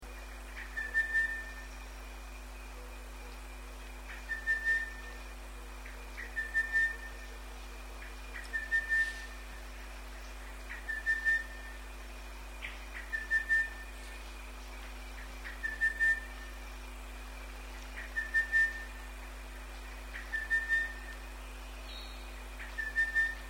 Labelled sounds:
Rufous-winged Illadopsis (Illadopsis rufescens)
- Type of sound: song
- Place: Tiwai Island, Sierra Leone
- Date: 2006-12-05